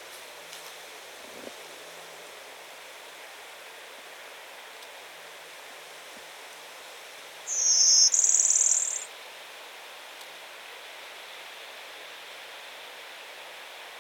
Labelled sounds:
Blue-winged Warbler (Vermivora cyanoptera)
- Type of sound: song